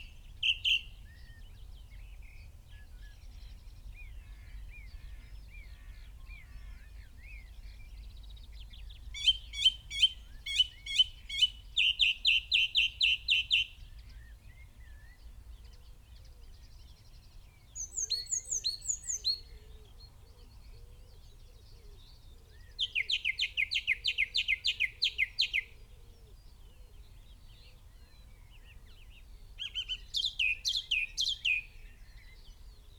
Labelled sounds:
Song Thrush (Turdus philomelos)
- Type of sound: song